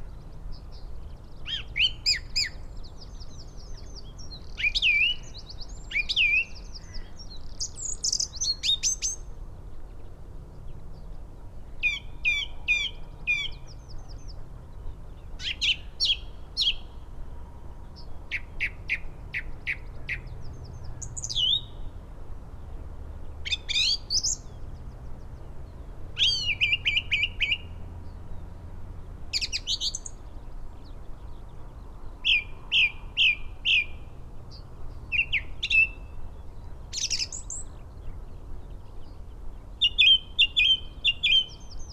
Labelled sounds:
Song Thrush (Turdus philomelos)
- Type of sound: song